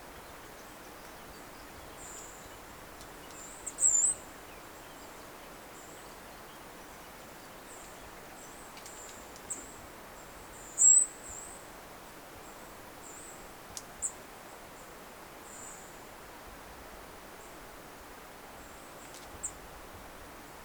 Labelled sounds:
Madeira Firecrest (Regulus madeirensis)
- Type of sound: call